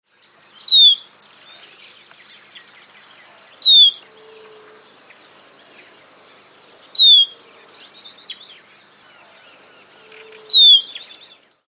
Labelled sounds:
Greyish Baywing (Agelaioides badius)
- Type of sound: song
- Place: Uruguay El Relincho, Ecilda Paulier, San Jose, Uruguay
- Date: 2004-01-21